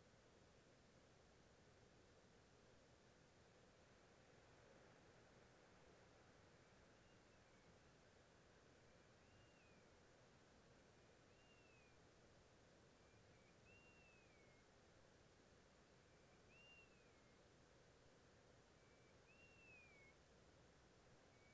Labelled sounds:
European Golden Plover (Pluvialis apricaria)